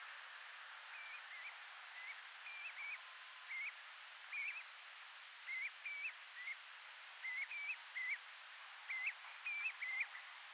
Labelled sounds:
Common Ringed Plover (Charadrius hiaticula)
- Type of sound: nocturnal flight call
- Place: Augan, Morbihan, Bretagne, France
- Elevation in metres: 90
- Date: 2020-08-24 03:30